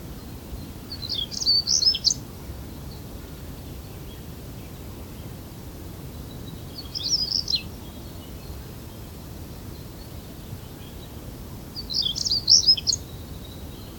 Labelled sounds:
European Stonechat (Saxicola rubicola)
- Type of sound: song
- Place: Tessenderlo, Limburg, Vlaanderen, Belgium
- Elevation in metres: 30
- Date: 2017-04-22 10:00